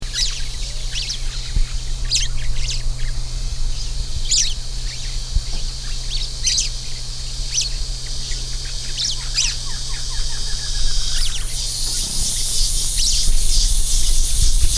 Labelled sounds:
Orange-fronted Yellow Finch (Sicalis columbiana)
- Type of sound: call
- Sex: male
- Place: Estação de Pesquisa do Canguçu - Pium - Tocantins State, Brazil
- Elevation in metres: 180
- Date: 2009-11-06 11:00